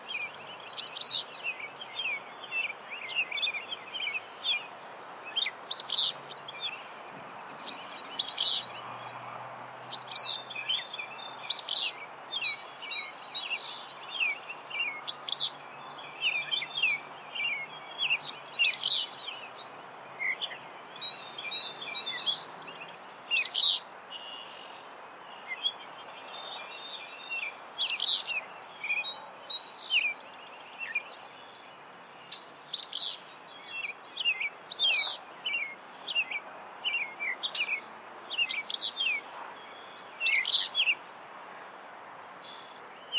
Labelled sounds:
Willow Flycatcher (Empidonax traillii)
- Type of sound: song